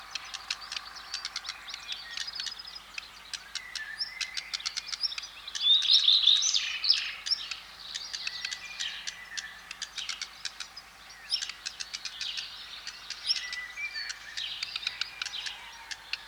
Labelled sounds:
Black Redstart (Phoenicurus ochruros)
- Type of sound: alarm call, begging call
- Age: adult, juvenile
- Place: Sériers, Cantal, Auvergne-Rhône-Alpes, France
- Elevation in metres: 1000
- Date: 2022-07-02 05:30